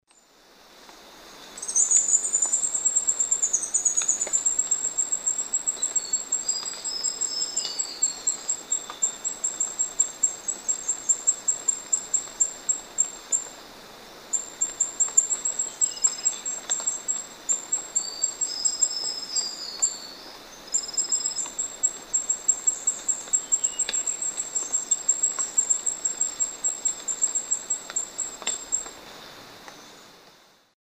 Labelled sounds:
Indigo Flowerpiercer (Diglossa indigotica)
- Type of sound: call
- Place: Esmeraldas: El Cristal Alto, Río Pachamama valley, Ecuador
- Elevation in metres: 1250